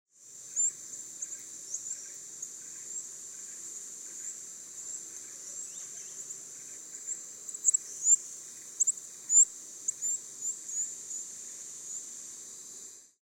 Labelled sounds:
Fiery Minivet (Pericrocotus igneus)
- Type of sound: call
- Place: Rainforest Discovery Center, Sepilok, Sabah, Borneo, Malaysia
- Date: 2017-02-10 17:00
- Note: Calls, perched and in flight